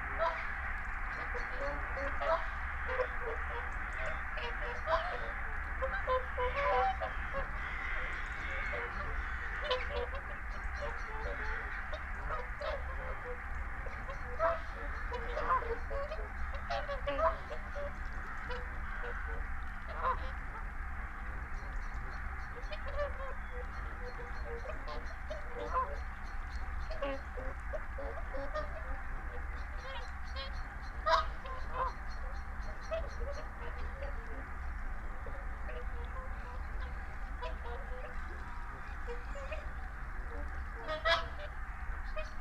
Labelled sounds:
Barnacle Goose (Branta leucopsis)